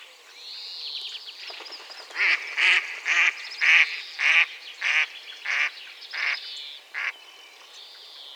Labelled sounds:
Mallard (Anas platyrhynchos)
- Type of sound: flight call
- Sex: female
- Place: Sobibór, włodawski, lubelskie, Poland
- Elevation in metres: 170
- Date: 2019-03-17 09:00